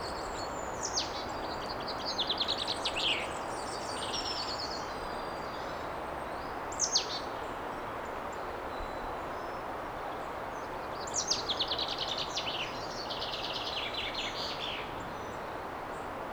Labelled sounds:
Marsh Tit (Poecile palustris)
- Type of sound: call